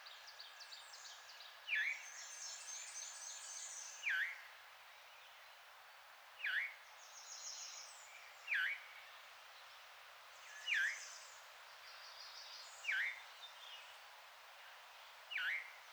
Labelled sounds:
Veery (Catharus fuscescens)
- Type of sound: call